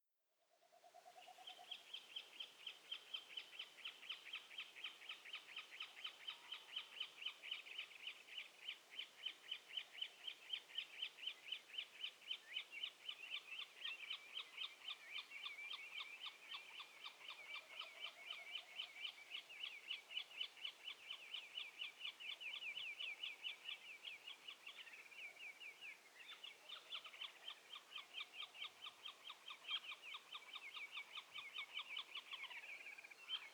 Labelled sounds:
Semipalmated Plover (Charadrius semipalmatus)
- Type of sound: alarm call, call, flight call
- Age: adult
- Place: Fort Smith, Unorganized (near Colville Lake), Fort Smith Region, Northwest Territories, Canada
- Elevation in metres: 700
- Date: 2019-06-08 7:40
- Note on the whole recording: Hits it's stride after about 0:50